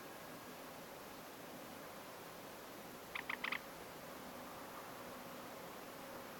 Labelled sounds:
Common Moorhen (Gallinula chloropus)
- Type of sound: nocturnal flight call
- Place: Valencia city, Comunidad Valenciana, Spain
- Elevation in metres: 10
- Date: 2020-05-02 02:08